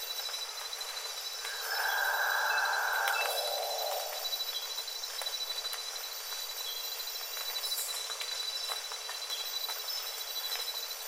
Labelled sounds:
Capuchinbird (Perissocephalus tricolor)
- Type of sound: song
- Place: ZF3, Km 41, Manaus, Brazil
- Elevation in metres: 130
- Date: 2014-04-27 05:30
- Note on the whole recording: They were about 6 individuals in a known lek site